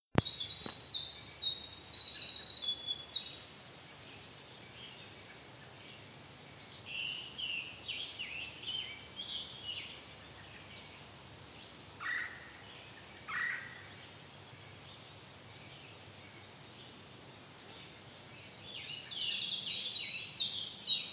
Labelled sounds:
Winter Wren (Troglodytes hiemalis)
- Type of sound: song
- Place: Millbury, Worcester, Massachusetts, United States
- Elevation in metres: 180
- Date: 2013-06-15 10:30
- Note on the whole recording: Coming closer to me and singing. Note 2nd song sequence is shorter than the rest